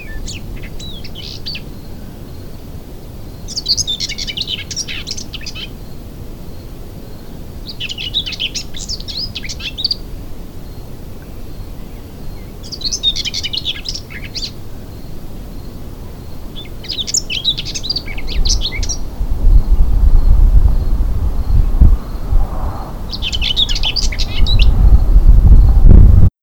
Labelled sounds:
Common Whitethroat (Curruca communis)
- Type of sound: song